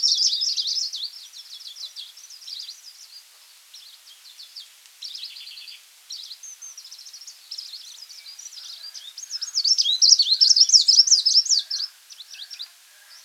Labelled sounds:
Two-barred Warbler (Phylloscopus plumbeitarsus)